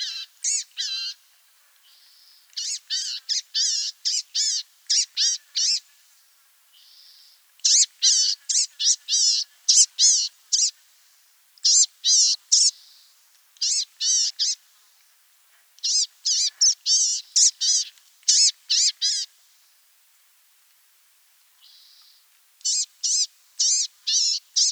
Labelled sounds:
Blue-grey Gnatcatcher (Polioptila caerulea)